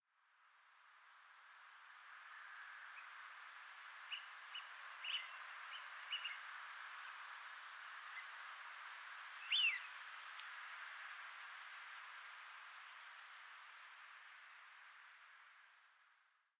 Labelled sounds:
Eurasian Wigeon (Mareca penelope)
- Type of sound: nocturnal flight call
- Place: Bielefeld, Detmold, Nordrhein-Westfalen, Germany
- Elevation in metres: 90
- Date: 2021-03-23 22:25